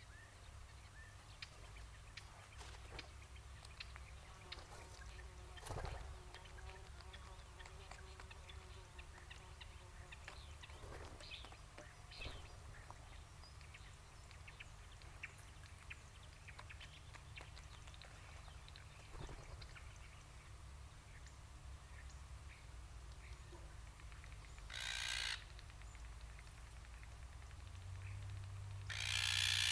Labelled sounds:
Iberian Magpie (Cyanopica cooki)